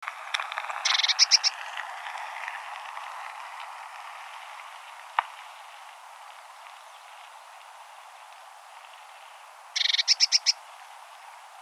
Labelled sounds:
Eurasian Blue Tit (Cyanistes caeruleus)
- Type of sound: alarm call
- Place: Augsburg, Siebentischwald, near Preßmarsches Gut, Germany
- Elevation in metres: 500
- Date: 2016-04-21 15:00